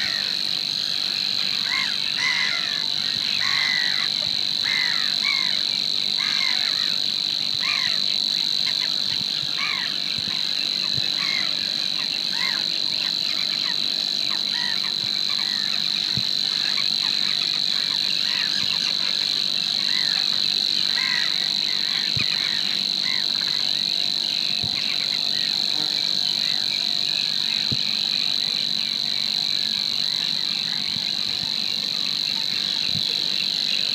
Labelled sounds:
Savi's Warbler (Locustella luscinioides)
- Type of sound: song